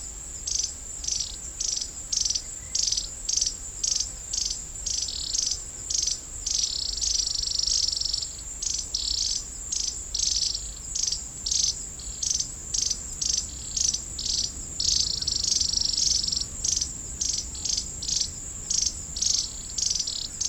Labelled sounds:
Long-billed Crombec (Sylvietta rufescens)
- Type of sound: call